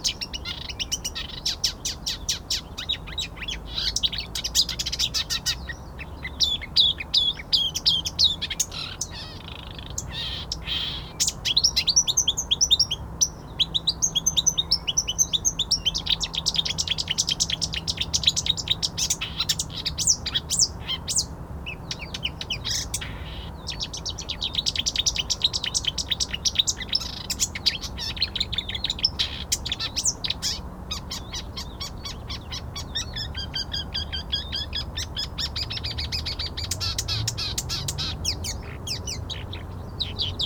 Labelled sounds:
Marsh Warbler (Acrocephalus palustris)
- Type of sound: song